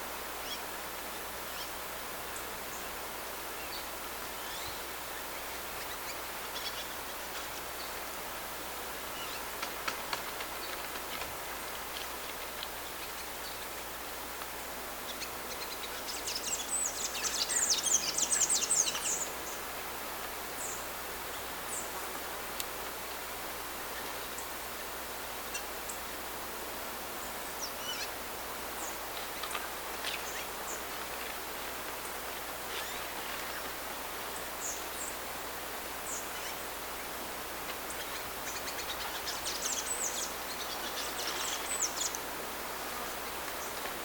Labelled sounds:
Palm Tanager (Thraupis palmarum)
- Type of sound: song